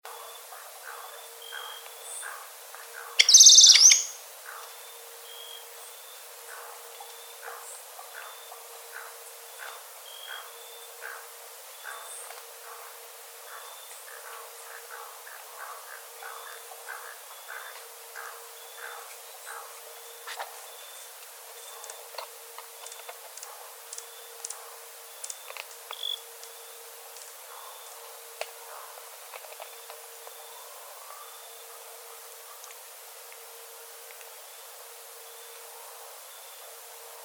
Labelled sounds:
Scimitar-winged Piha (Lipaugus uropygialis)
- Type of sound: flight song
- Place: Megantoni Camp 3, Peru
- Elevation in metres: 2250
- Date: 2004-05-11 17:30
- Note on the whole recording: This was a flight song performed by a single male (no others audible nearby) as he fell in a half-corkscrew motion from the original perch to a new one. He then returned to the original perch to perform again. This display will be described in full in print